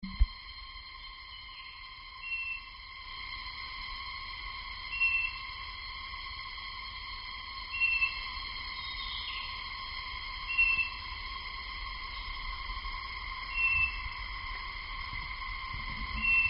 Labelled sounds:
Short-tailed Scimitar Babbler (Napothera danjoui)
- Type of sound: call, song
- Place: Near Bidoup National Park, Vietnam
- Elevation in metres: 1600
- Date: 2016-10-17 09:00
- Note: A pair bird was seen in Evergreen forest